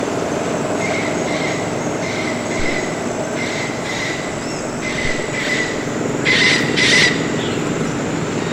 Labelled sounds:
Eclectus Parrot (Eclectus roratus)
- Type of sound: song
- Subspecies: pectoralis
- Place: Timika, Freeport, Mimika, Papua, Indonesia
- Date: 2010-11-03 07:09